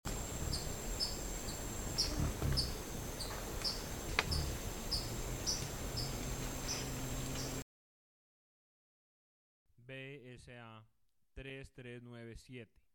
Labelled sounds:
Straight-billed Hermit (Phaethornis bourcieri)
- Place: PNN Chiribiquete, cuñaré, Colombia
- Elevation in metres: 350
- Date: 2000-01-11